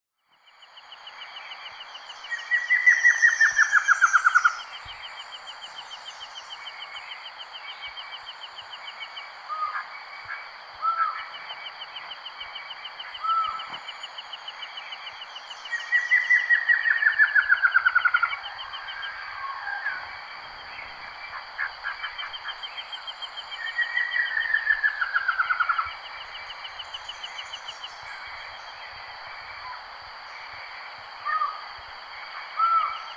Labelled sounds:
Plain Antvireo (Dysithamnus mentalis)
- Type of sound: song
- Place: RNA Reinita Cielo Azul, San Vicente de Chucurí, Santander, Colombia, 1900m, N
- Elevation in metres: 1900
- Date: 2011-01-31 07:00